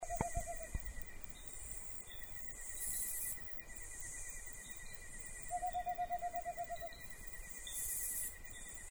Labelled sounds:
White-throated Screech Owl (Megascops albogularis)
- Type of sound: call
- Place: Rio Blanco Reserve. Manizales. Caldas, Colombia
- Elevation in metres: 2500
- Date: 2011-07-17 20:00